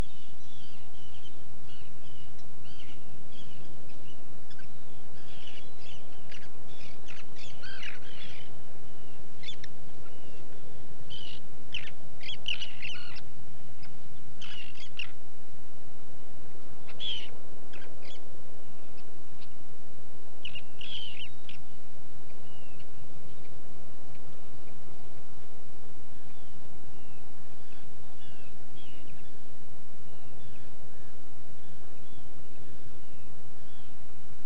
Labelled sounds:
Roseate Tern (Sterna dougallii)
- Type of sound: nocturnal flight call
- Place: Carne, Wexford, County Wexford, Ireland
- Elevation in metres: 0
- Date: 2022-07-15 02:30